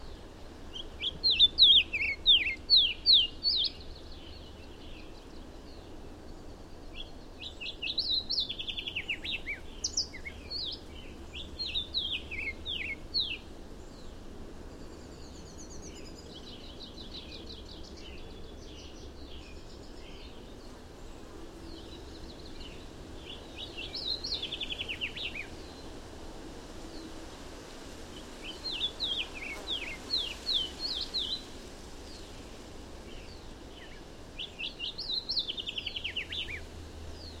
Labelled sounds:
House Finch (Haemorhous mexicanus)
- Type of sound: song
- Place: Tulancingo, Hidalgo, Mexico
- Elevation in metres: 2300
- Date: 2015-06-14 12:00
- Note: Nice song, some notes make me feel chafffinch from europe Wildtronics mono amply